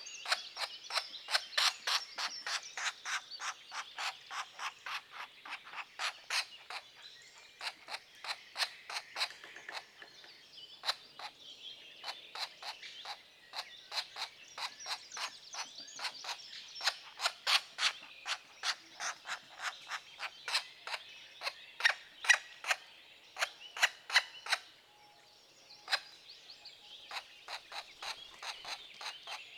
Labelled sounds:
European Green Woodpecker (Picus viridis)